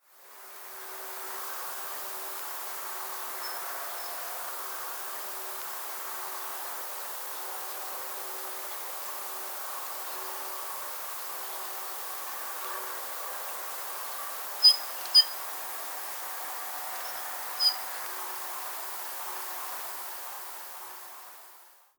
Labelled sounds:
Eurasian Coot (Fulica atra)
- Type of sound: flight call
- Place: Arnhem, Arnhem, Gelderland, Netherlands
- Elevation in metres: 10
- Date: 2018-09-17 04:50